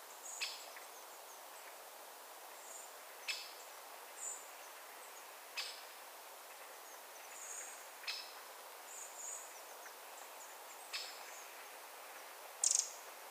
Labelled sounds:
Great Spotted Woodpecker (Dendrocopos major)